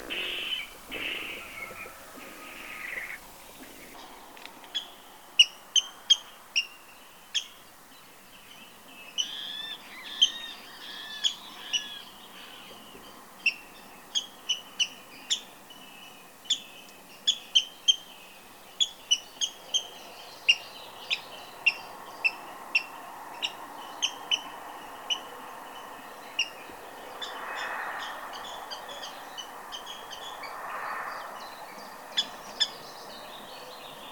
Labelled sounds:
Water Rail (Rallus aquaticus)
- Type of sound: call